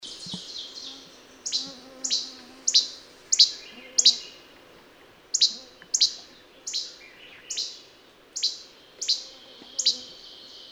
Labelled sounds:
Least Flycatcher (Empidonax minimus)
- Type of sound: song
- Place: Luyben Mainline Access Road, Liard Highway, British Columbia, Canada
- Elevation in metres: 600
- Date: 2014-06-16 08:23
- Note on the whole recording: in grove of Populus